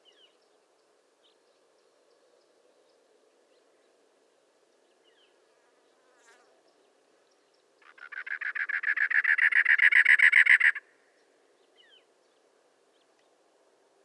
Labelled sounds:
Cactus Wren (Campylorhynchus brunneicapillus)